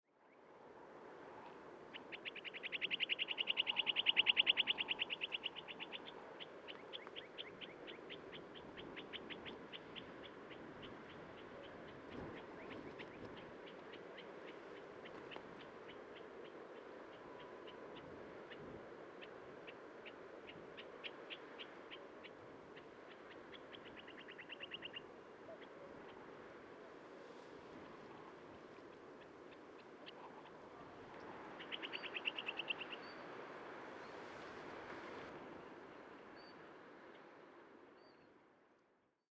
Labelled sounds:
Eastern Rock Nuthatch (Sitta tephronota)
- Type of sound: song
- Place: Arzanjan, Tashk, Fars Province, Iran
- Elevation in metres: 1600
- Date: 2017-04-08 13:32